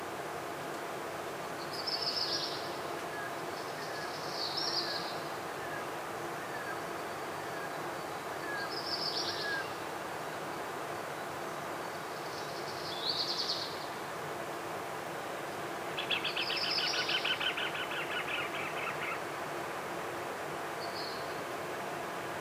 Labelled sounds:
Great Spotted Cuckoo (Clamator glandarius)
- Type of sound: flight call, nocturnal flight call
- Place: Montpellier, Hérault, Occitanie, France
- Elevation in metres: 40
- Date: 2024-03-25 05:52